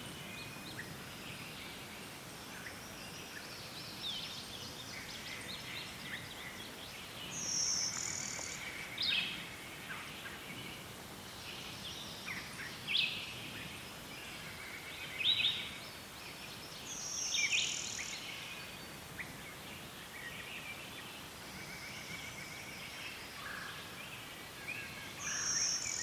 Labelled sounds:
Blue-winged Warbler (Vermivora cyanoptera)
- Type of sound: song